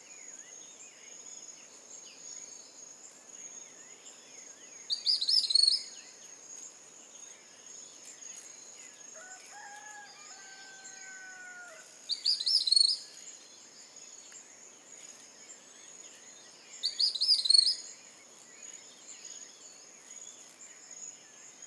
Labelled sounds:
Grey Kingbird (Tyrannus dominicensis)
- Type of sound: call